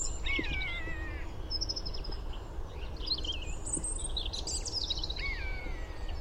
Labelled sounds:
Common Buzzard (Buteo buteo)
- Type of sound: call
- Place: Petit-Mars, Loire-Atlantique, Pays de la Loire, France
- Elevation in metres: 10
- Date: 2016-01-09 09:30